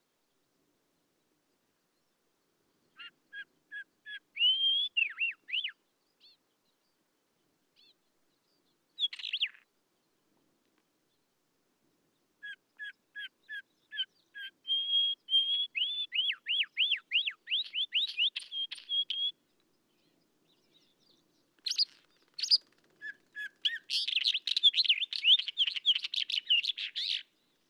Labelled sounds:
Isabelline Wheatear (Oenanthe isabellina)